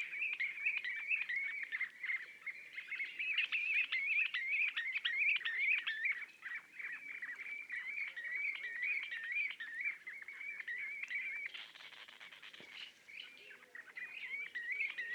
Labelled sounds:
Common Ringed Plover (Charadrius hiaticula)